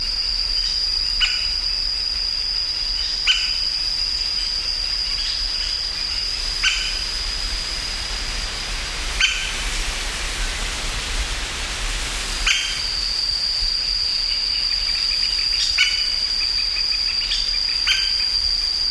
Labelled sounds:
Laced Woodpecker (Picus vittatus)
- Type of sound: call
- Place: Cijungkulon, Ujung Kulon, Pandeglang Regency, Banten, Indonesia
- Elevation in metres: 30
- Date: 1987-02-27 14:10